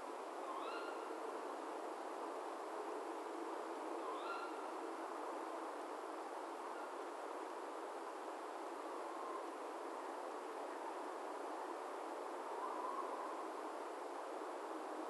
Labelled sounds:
Tawny Owl (Strix aluco)
- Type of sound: call